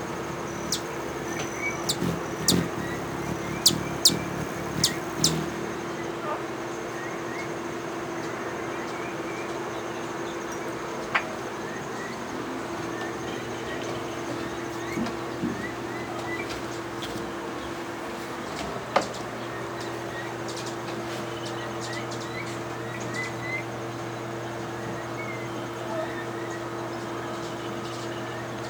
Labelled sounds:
Wild Turkey (Meleagris gallopavo)